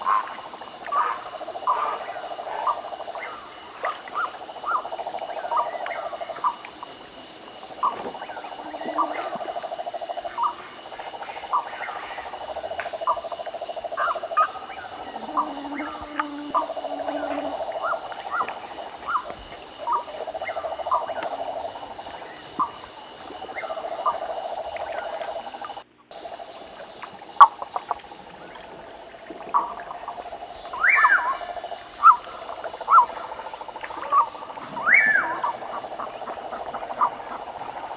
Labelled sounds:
Band-tailed Nighthawk (Nyctiprogne leucopyga)